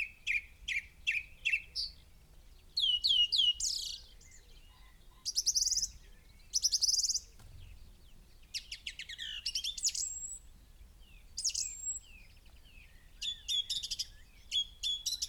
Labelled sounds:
Song Thrush (Turdus philomelos)
- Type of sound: song